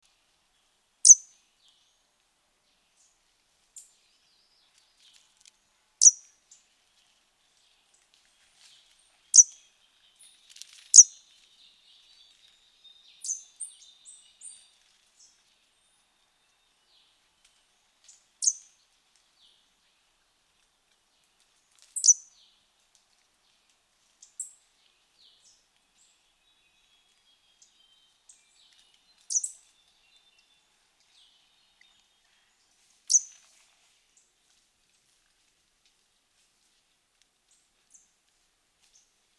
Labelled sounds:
Pink-headed Warbler (Cardellina versicolor)
- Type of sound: call
- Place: Ocosingo Road KM5, Chiapas, Mexico
- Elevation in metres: 2400
- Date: 2015-04-02 08:30
- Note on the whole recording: natural vocalization; calls from a pair of birds moving at mid-height through tall humid pine forest